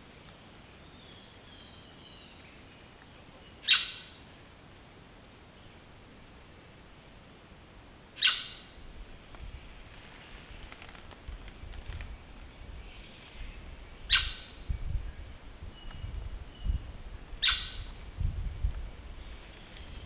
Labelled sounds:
Tooth-billed Bowerbird (Scenopoeetes dentirostris)
- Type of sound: song